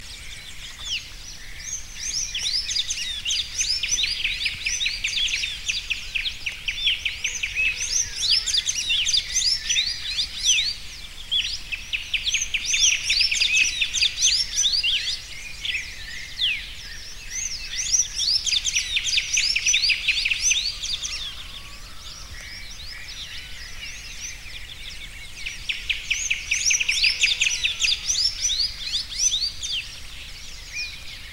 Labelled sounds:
Sayaca Tanager (Thraupis sayaca)